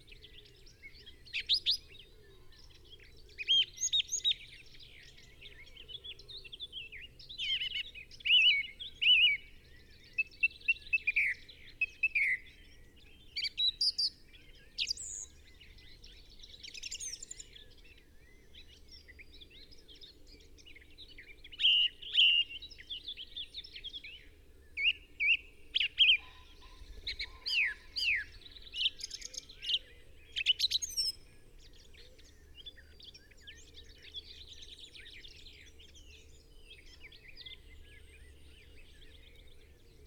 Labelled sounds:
Song Thrush (Turdus philomelos)
- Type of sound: song